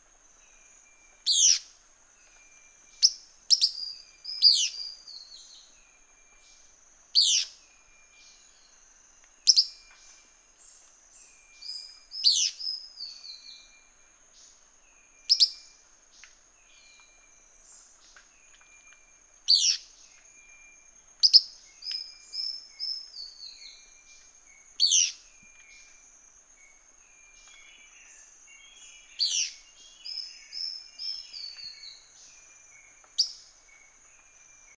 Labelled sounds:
Esmeraldas Antbird (Sipia nigricauda)